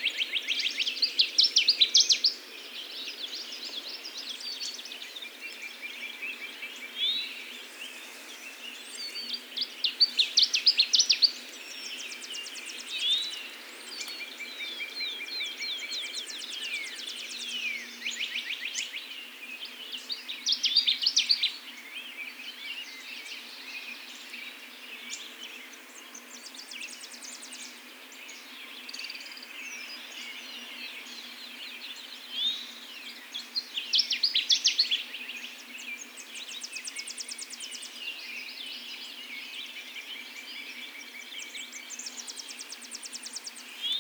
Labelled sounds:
Connecticut Warbler (Oporornis agilis)